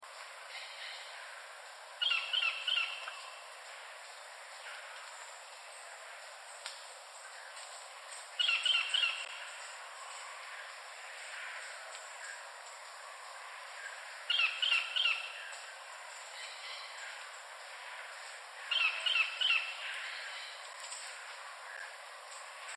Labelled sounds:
Scarlet-shouldered Parrotlet (Touit huetii)
- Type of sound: call
- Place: Reserva Biologica do Gurupi, Brazil
- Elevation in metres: 190
- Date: 2013-07-17 09:00